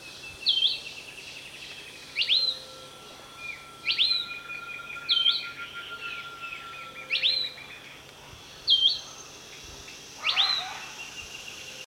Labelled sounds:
Amazonian Scrub Flycatcher (Sublegatus obscurior)
- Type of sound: song